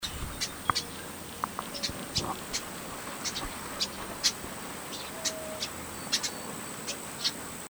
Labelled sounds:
Masked Duck (Nomonyx dominicus)
- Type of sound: call, male? call
- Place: Argentina Establecimiento Uaranina (Ruta 39), aprox. 8 km from W of San Javier, Santa Fe, Argentina
- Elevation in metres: 70
- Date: 2010-02-19